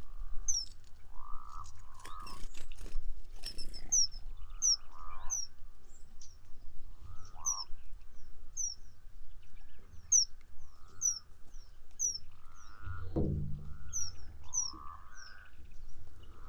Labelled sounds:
White-crowned Penduline Tit (Remiz coronatus)
- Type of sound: call
- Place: Lamaiin Hiid, Saixan-Ovoo, Dundgovi, Mongolia
- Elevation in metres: 1300
- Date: 2023-05-26 18:02